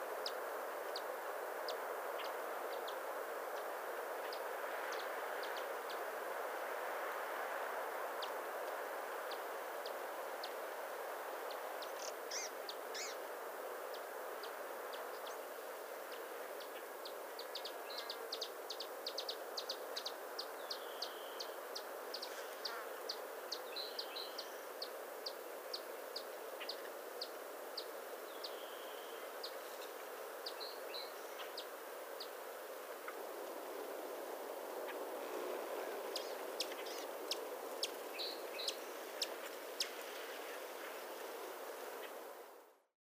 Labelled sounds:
Lucifer Sheartail (Calothorax lucifer)
- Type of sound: call